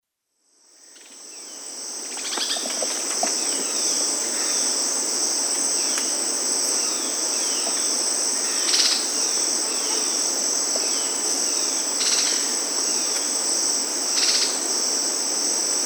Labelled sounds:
Ocellated Woodcreeper (Xiphorhynchus ocellatus)
- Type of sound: call
- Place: Rio Yuracyacu E of Santa Cruz, Loreto, Peru
- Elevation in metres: 170
- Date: 2016-06-07 11:30
- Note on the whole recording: Unseen response to playback of Dendrocincla merula by one or two birds within about 2m of ground in dense understory of poor-soil terra firme forest. Thought at time to be D. merula, but later reidentified as X. "ocellatus." The population here is of an unknown taxon, probably undescribed, and possibly the "beauperthuysi" form of Sousa-Neves et al. (2014) from Jeberos. Either way, I am identifying it as "ocellatus" for lack of a better option